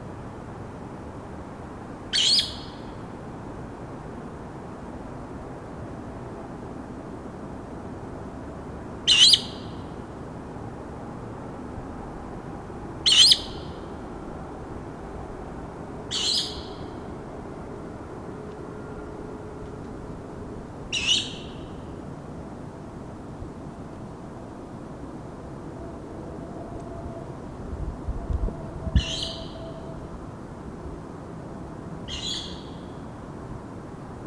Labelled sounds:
Tawny Owl (Strix aluco)
- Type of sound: begging call